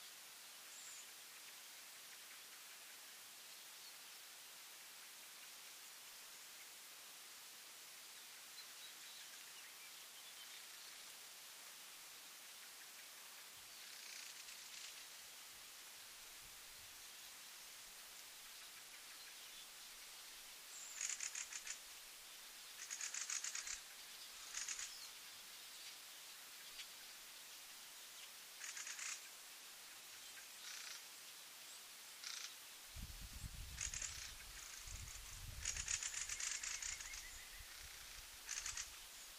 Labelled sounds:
Mistle Thrush (Turdus viscivorus)